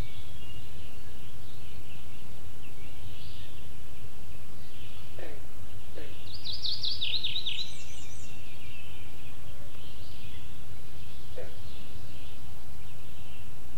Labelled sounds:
Mourning Warbler (Geothlypis philadelphia)
- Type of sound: song